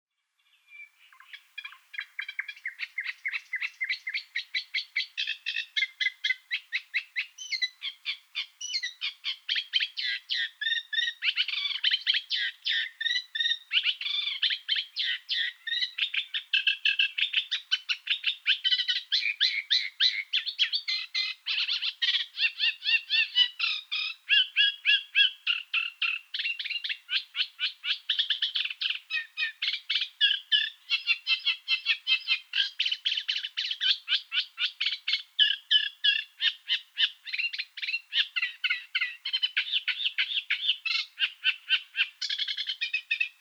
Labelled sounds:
Eurasian Reed Warbler (Acrocephalus scirpaceus)
- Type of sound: song
- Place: Puska, Adazu poligons, Latvia
- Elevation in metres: 10
- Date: 2008-06-14 00:00